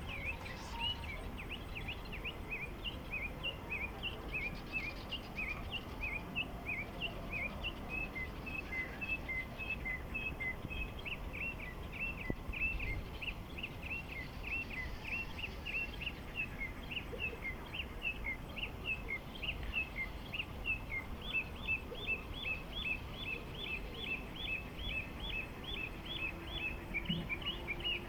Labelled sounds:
African Thrush (Turdus pelios)
- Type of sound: song